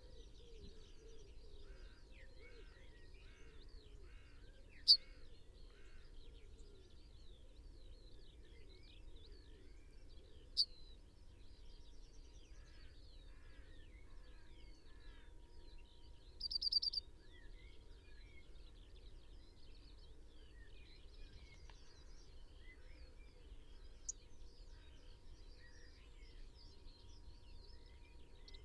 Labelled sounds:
Yellowhammer (Emberiza citrinella)
- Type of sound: call